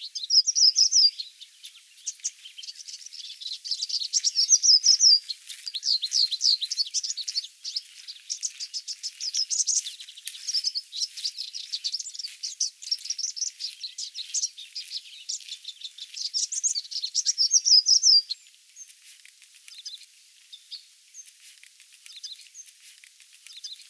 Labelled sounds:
Yellow-vented Eremomela (Eremomela flavicrissalis)
- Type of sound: song